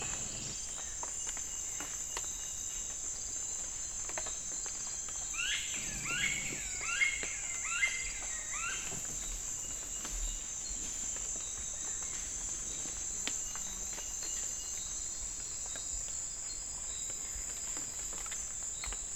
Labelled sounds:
Bar-bellied Woodcreeper (Hylexetastes stresemanni)
- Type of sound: ? song
- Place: Brazil
- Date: 2009-04-15